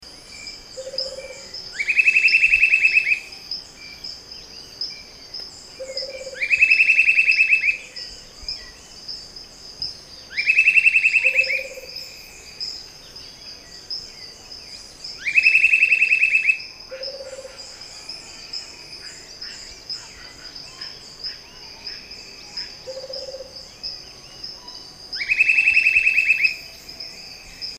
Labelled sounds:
Grey-hooded Attila (Attila rufus)
- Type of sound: alarm call
- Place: Reserva Ecológica dos Petroleiros, Tinguá, Nova Iguaçu, RJ, Brazil
- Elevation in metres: 110
- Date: 2011-12-17 19:00
- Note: Bird singing at dusk. Main trail to Ruins, Reserva Ecologica dos Petroleiros, Tingua